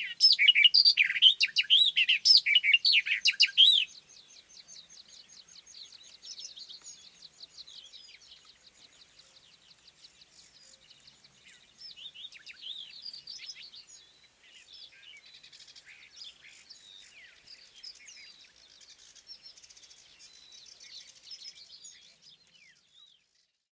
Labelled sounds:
Barred Warbler (Curruca nisoria)
- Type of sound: song